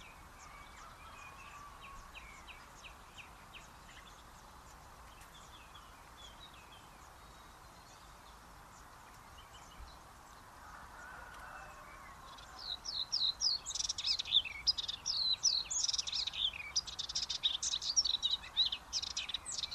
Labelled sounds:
Melodious Warbler (Hippolais polyglotta)
- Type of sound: song